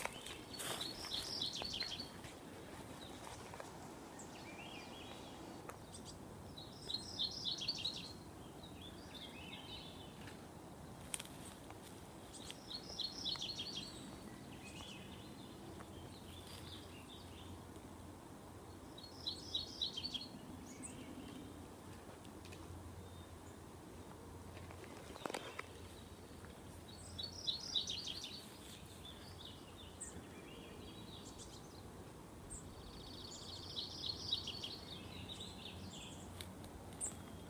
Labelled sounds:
MacGillivray's Warbler (Geothlypis tolmiei)
- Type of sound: song
- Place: Okanogan-Wenatchee National Forest (near Snoqualmie Pass), Kittitas County, Washington, United States
- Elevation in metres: 1100
- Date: 2014-07-12 17:30
- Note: Bird in clear-cut second-growth. Singing warbler, possibly American Redstart (rare for area). Other birds in the same tree include Black-throated Gray Warbler (uncommon), Golden-crowned Kinglet, and Chestnut-backed Chickadee. The singing warbler was never seen, although it approached closely. Other warblers heard nearby include Townsend's Warbler and Yellow-rumped Warbler (Audubon's)